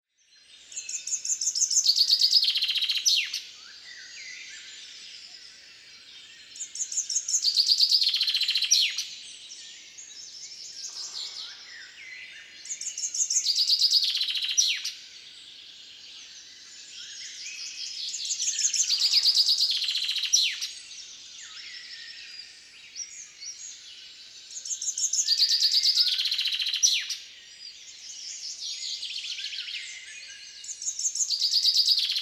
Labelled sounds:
Common Chaffinch (Fringilla coelebs)
- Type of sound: song
- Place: Velyki Berehy, Berehivs'kyi district, Zakarpattia Oblast, Ukraine
- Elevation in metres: 130
- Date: 2023-04-29 06:10